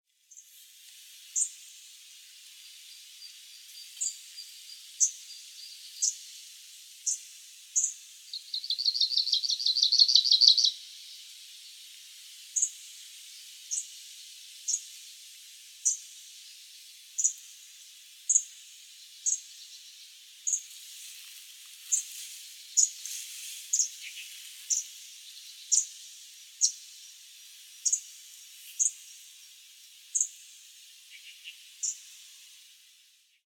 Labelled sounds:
Arctic Warbler (Phylloscopus borealis)
- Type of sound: call, song
- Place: Cape Nanhui, China
- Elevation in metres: 0
- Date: 2020-05-13 11:30